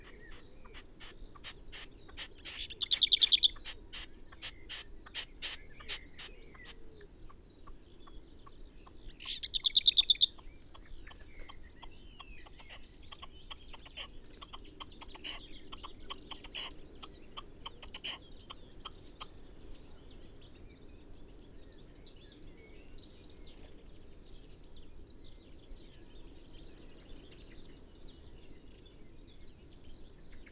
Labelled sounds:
Red-legged Partridge (Alectoris rufa)
- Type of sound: call
- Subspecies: rufa
- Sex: male
- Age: adult
- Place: Ryedale District (near Helperthorpe), North Yorkshire, England, United Kingdom
- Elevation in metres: 80
- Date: 2023-05-12 06:48
- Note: Red-legged partridge call ... not edited ... background noise